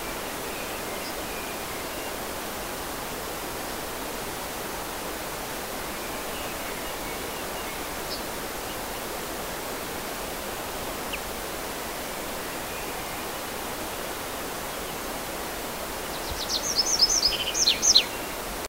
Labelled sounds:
Tree Pipit (Anthus trivialis)
- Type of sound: song